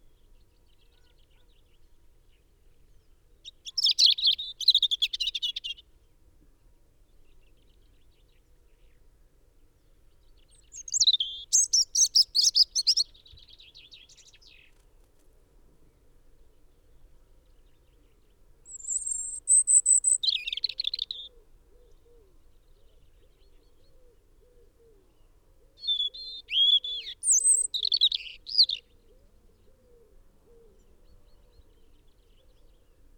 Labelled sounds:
European Robin (Erithacus rubecula)
- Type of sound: song